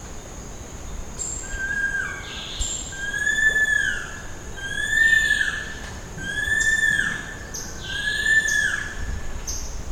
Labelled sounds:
Long-billed Woodcreeper (Nasica longirostris)
- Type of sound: song
- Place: Iranduba, Amazonas, Brazil
- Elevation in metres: 20
- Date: 2016-07-24 07:30